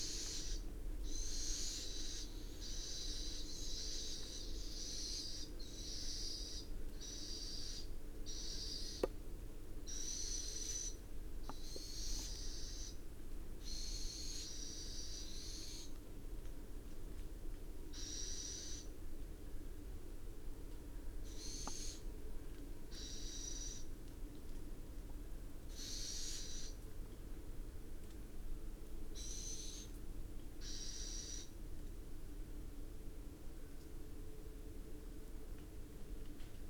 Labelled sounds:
Little Owl (Athene noctua)
- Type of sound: call
- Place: Ryedale District (near Helperthorpe), North Yorkshire, England, United Kingdom
- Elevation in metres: 70
- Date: 2017-07-04 22:42